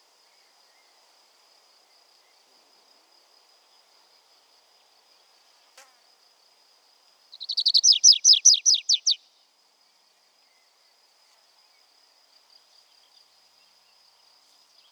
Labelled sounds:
Tree Pipit (Anthus trivialis)
- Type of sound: song